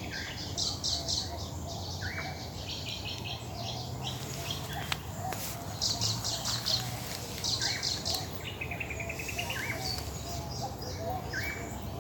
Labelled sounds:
Red-headed Myzomela (Myzomela erythrocephala)